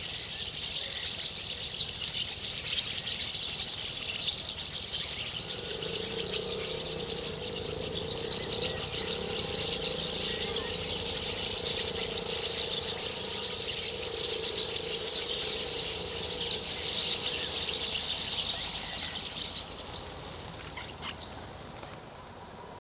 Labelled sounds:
Rosy Starling (Pastor roseus)
- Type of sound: call